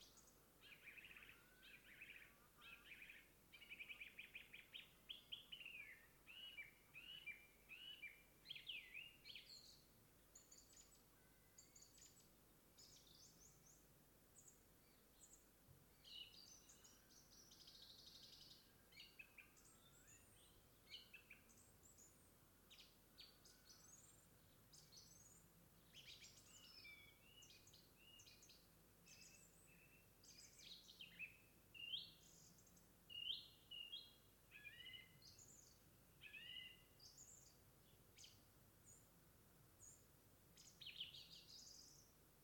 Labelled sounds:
Song Thrush (Turdus philomelos)